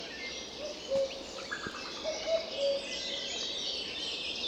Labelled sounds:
Common Cuckoo (Cuculus canorus)
- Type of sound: call, flight call
- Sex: female
- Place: Dampierre-en-Yvelines, Yvelines, Île-de-France, France
- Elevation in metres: 100
- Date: 2020-05-14 05:30